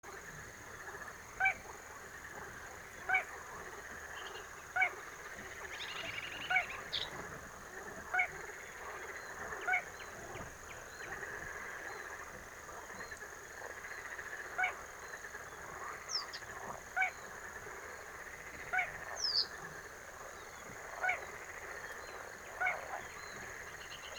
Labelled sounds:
Little Crake (Zapornia parva)
- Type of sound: call-song
- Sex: male
- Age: adult
- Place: Novoe Arlanovo, Yalchiksky District, Chuvashia Republic, Russian Federation
- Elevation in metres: 120
- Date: 2023-05-27 19:30